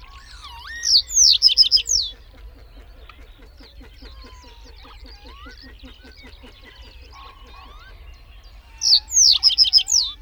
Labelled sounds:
Common Reed Bunting (Emberiza schoeniclus)
- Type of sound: song